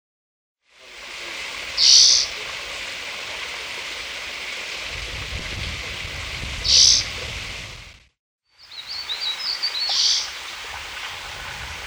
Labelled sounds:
Spotted Forktail (Enicurus maculatus)
- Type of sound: call, song
- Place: above Wangdinong camp near Zhemgang, Trongsa, Bhutan
- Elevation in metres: 1400
- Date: 1994-05-06 12:30